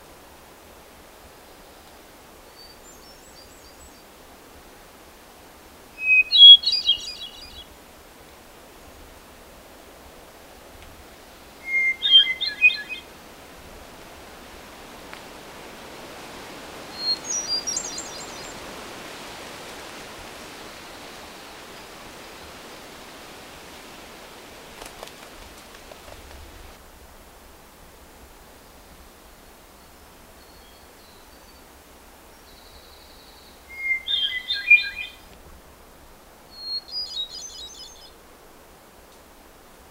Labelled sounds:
Hermit Thrush (Catharus guttatus)
- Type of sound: song